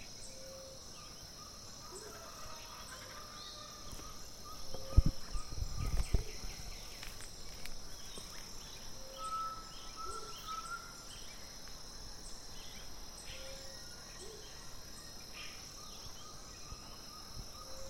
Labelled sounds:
Undulated Tinamou (Crypturellus undulatus)
- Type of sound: song